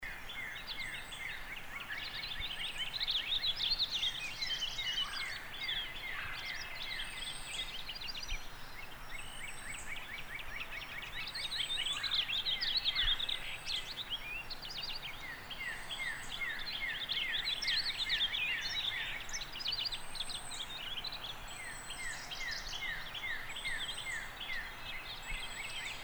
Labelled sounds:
Purple Finch (Haemorhous purpureus)